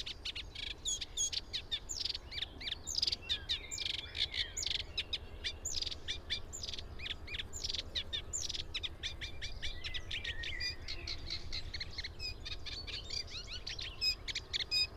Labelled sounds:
Eurasian Reed Warbler (Acrocephalus scirpaceus)
- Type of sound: song